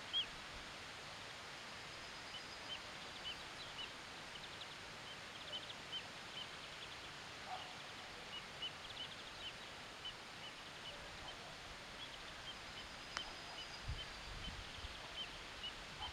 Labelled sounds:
Little Ringed Plover (Charadrius dubius)
- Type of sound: call